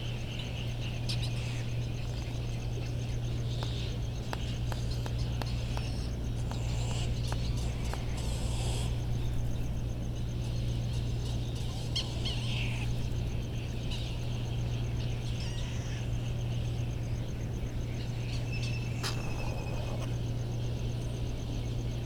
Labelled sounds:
Bonin Petrel (Pterodroma hypoleuca)